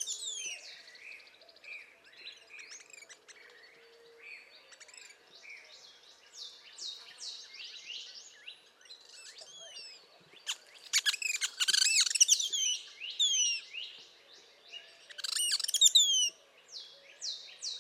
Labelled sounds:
Rose-throated Becard (Pachyramphus aglaiae)
- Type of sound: call